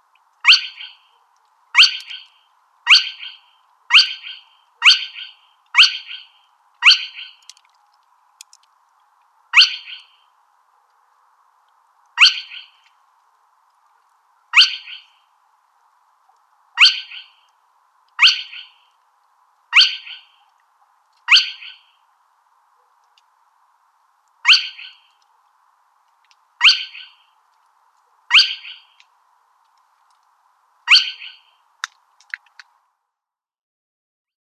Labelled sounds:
Spotted Crake (Porzana porzana)
- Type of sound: song